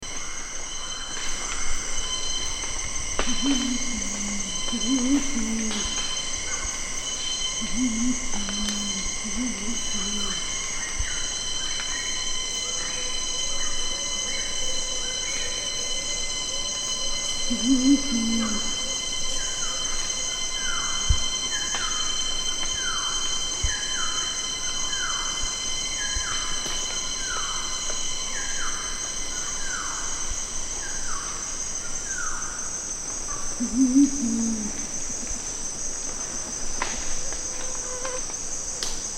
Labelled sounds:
Pinon's Imperial Pigeon (Ducula pinon)
- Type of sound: song
- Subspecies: jobiensis
- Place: Nimbokrang, Papua, Indonesia
- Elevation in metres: 70
- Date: 2014-07-29 11:00